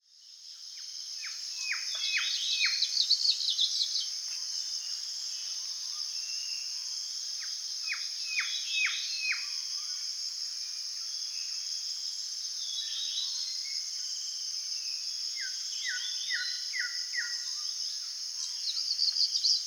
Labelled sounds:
Kamchatka Leaf Warbler (Phylloscopus examinandus)
- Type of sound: call, subsong
- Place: Km 70, Lewa-Waikabubak Hwy, Sumba, Indonesia
- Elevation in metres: 500
- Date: 2016-04-20 10:30